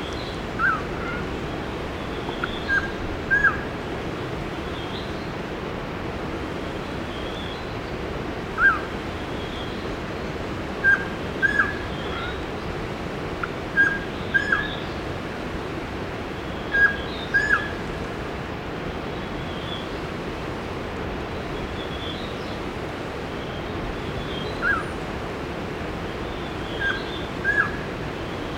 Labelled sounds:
Crested Quetzal (Pharomachrus antisianus)